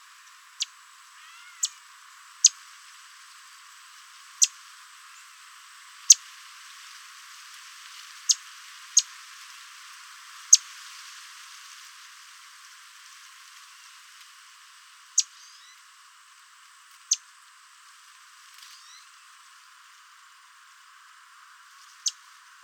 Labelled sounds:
Palm Warbler (Setophaga palmarum)
- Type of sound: call
- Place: Lion's Den, Ozaukee County, Wisconsin, United States
- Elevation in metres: 210
- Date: 2010-09-12 09:30